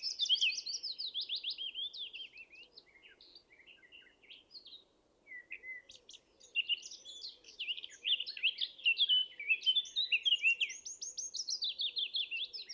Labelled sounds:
Eurasian Blackcap (Sylvia atricapilla)
- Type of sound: song